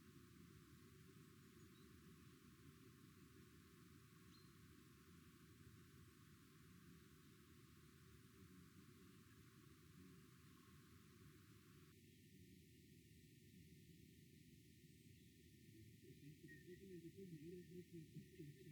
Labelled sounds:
Common Chaffinch (Fringilla coelebs)